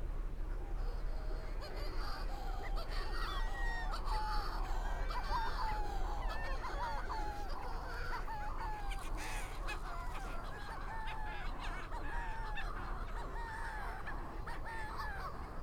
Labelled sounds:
Manx Shearwater (Puffinus puffinus)
- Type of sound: call